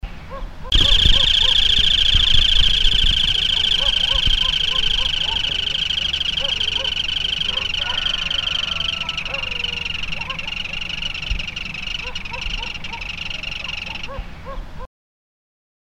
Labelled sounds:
Black-tailed Crake (Zapornia bicolor)
- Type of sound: Call
- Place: Babesa, Thimpu, Bhutan
- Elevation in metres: 2400
- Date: 2010-01-05
- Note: Babesa, Thimpu